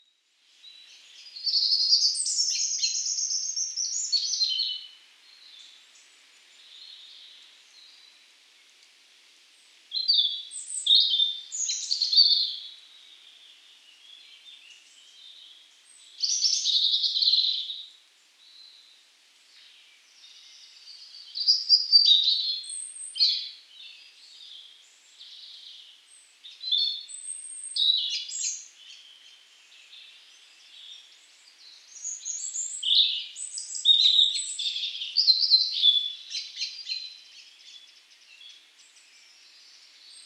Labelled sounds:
European Robin (Erithacus rubecula)
- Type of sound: song
- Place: Serranía de Ronda (near Parauta), Málaga, Andalucía, Spain
- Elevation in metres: 1200
- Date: 2016-03-24 19:00